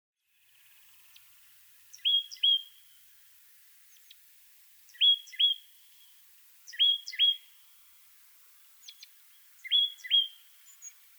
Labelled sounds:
Oak Titmouse (Baeolophus inornatus)
- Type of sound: song
- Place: Pine Creek Rd off Sunrise Hwy, Cleveland National Forest. San Diego Co, California, United States
- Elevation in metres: 1600
- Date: 2012-03-15 11:40